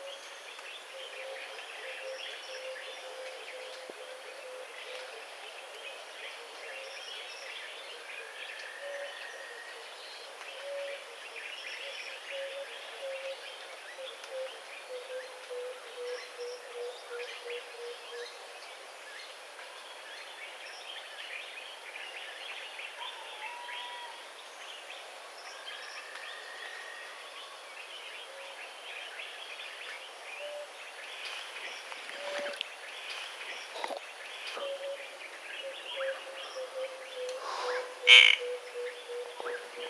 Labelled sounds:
Blue-bellied Roller (Coracias cyanogaster)
- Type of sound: call